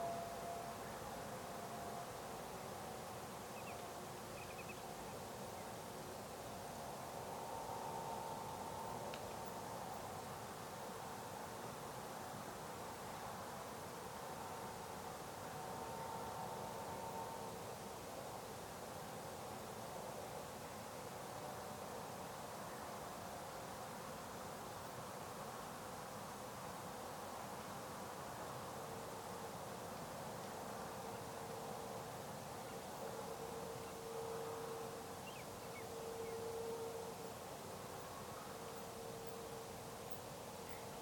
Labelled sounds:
Ruddy Turnstone (Arenaria interpres)
- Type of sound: nocturnal flight call
- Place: Saint-Avertin, Indre-et-Loire, Centre-Val de Loire, France
- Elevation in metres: 80
- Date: 2021-09-04 04:36